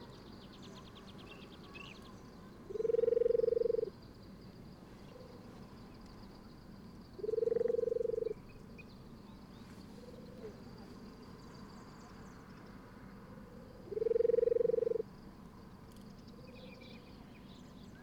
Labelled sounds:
Madagascar Hoopoe (Upupa marginata)
- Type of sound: song